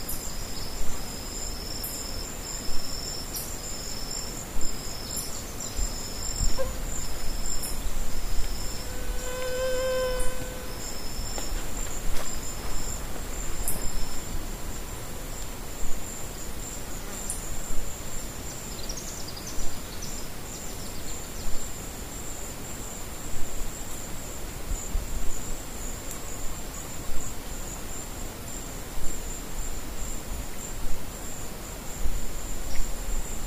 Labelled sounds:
Sick's Swift (Chaetura meridionalis)
- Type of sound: song